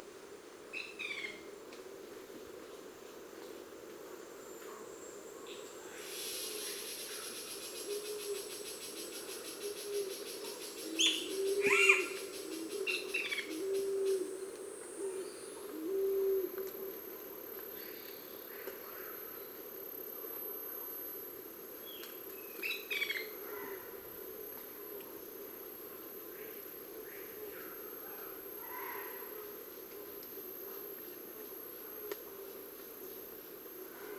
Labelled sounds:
Squirrel Cuckoo (Piaya cayana)
- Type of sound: call
- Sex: male
- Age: adult
- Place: San Joaquin (near Puerto Ustarez), Mamore, Departamento del Beni, Bolivia
- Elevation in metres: 170
- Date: 2024-01-13 08:03
- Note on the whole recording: there were at least two birds calling